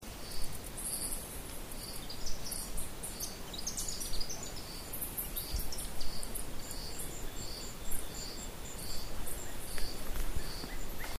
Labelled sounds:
Sick's Swift (Chaetura meridionalis)
- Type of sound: song
- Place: Sendero El Negrito, PN Calilegua, Jujuy, Argentina
- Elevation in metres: 700
- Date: 2013-01-27 18:00